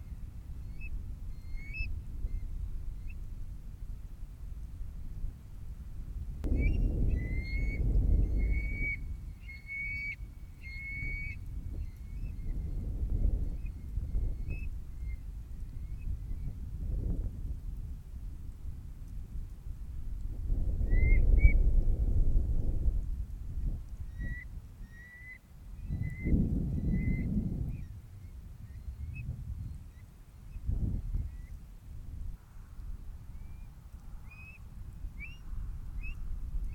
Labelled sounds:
Eurasian Stone-curlew (Burhinus oedicnemus)